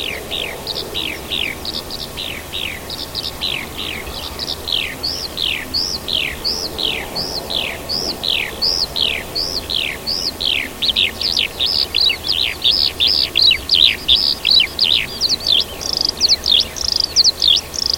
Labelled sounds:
Oriental Skylark (Alauda gulgula)
- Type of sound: song